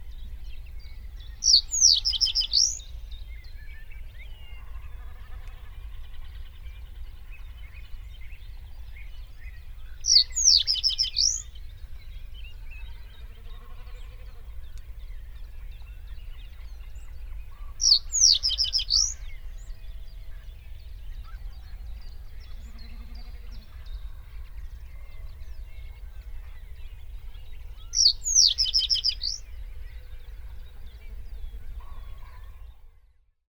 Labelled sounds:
Common Reed Bunting (Emberiza schoeniclus)
- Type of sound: song